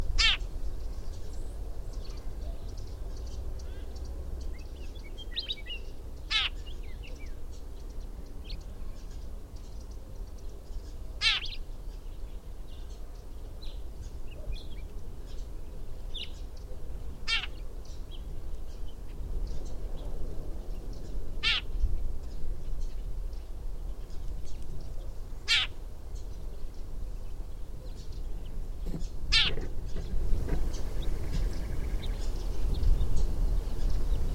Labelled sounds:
Black-vented Oriole (Icterus wagleri)
- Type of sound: song
- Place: San Miguel de Allende, Jardin Botanico, Mexico
- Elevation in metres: 1900
- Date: 2015-11-08 10:00